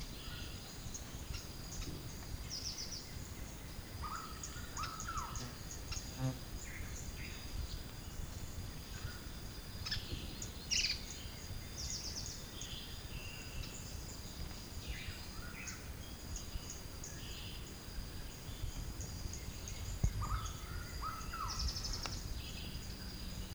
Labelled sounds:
Oustalet's Tyrannulet (Phylloscartes oustaleti)